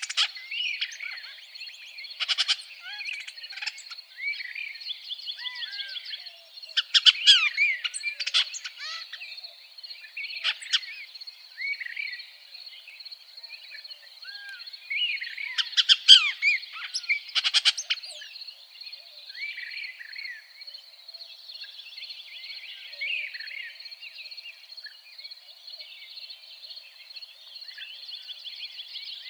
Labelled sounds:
Bullock's Oriole (Icterus bullockii)